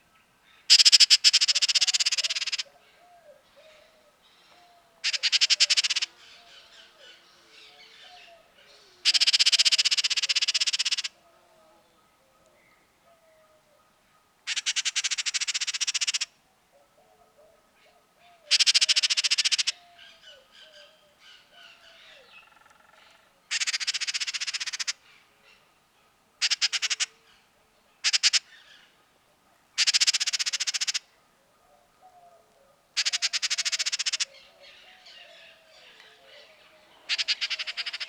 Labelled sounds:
Streak-backed Oriole (Icterus pustulatus)
- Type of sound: call